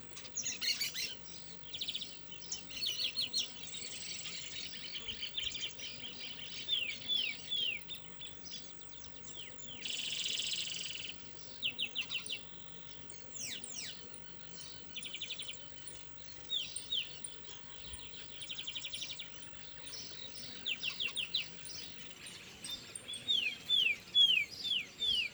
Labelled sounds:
Unicolored Blackbird (Agelasticus cyanopus)
- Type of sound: call, song
- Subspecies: atroolivaceus
- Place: Barão de Melgaço, Mato Grosso, Brazil
- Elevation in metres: 130
- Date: 2023-12-07 08:00